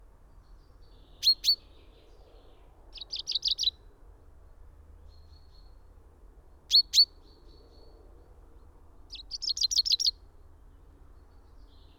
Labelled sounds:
Common Chaffinch (Fringilla coelebs)
- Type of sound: call, song
- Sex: male
- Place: Ryedale (near West Lutton), North Yorkshire, England, United Kingdom
- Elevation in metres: 100
- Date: 2015-02-11 08:30